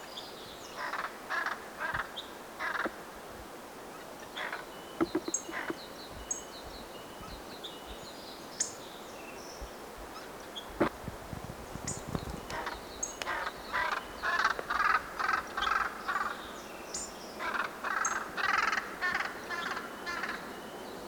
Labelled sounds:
Carrion Crow (Corvus corone)
- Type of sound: call
- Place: Rechka Mishiha village at Baikal Ringing Station, Tankhoy, Irkutsk, Russian Federation
- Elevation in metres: 461
- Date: 2018-05-26 06:43